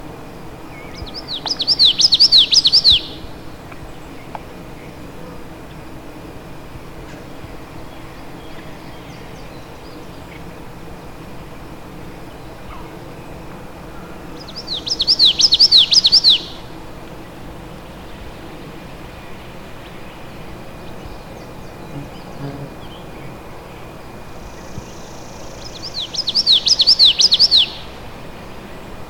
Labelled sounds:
Common Yellowthroat (Geothlypis trichas)
- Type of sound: song
- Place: Michigan, Waterloo SRA, United States
- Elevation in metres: 280
- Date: 2007-07-06